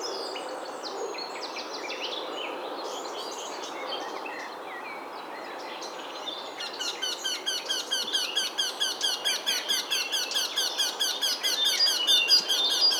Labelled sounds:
Eurasian Wryneck (Jynx torquilla)
- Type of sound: song